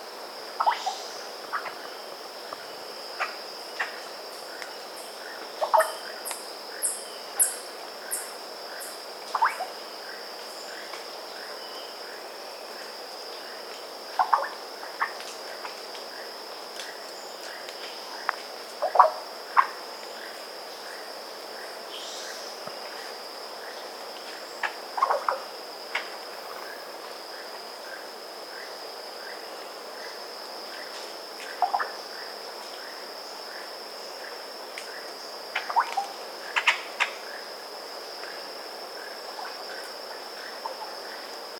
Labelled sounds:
Chestnut-headed Oropendola (Psarocolius wagleri)
- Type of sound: call